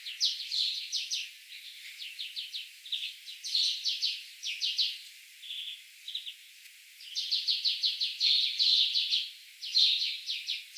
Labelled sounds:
Common Chaffinch (Fringilla coelebs)
- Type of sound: song